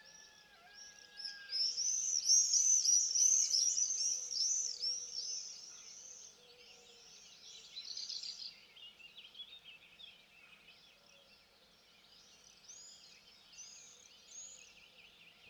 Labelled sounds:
Common Swift (Apus apus)
- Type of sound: flight call